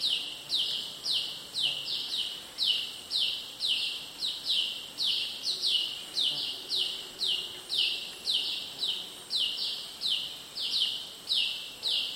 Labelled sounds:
White-throated Shrike-Tanager (Lanio leucothorax)
- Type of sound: call, song
- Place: Chile, South of SiksaTingni, Honduras
- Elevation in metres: 150
- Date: 2017-05-16 11:30